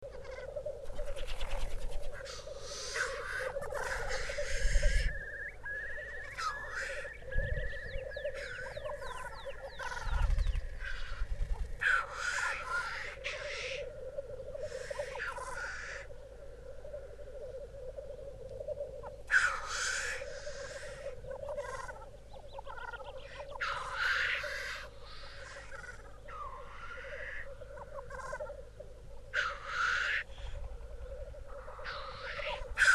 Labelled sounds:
Black Grouse (Lyrurus tetrix)
- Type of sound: call, song
- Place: Ruuhijärvi, Nastola, Finland
- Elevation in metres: 130
- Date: 1987-05-10